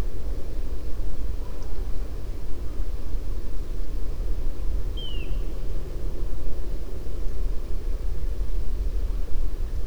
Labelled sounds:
European Golden Plover (Pluvialis apricaria)
- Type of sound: call, flight call
- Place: Coddstown, Wexford, County Wexford, Ireland
- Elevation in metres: 0
- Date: 2023-11-11 01:00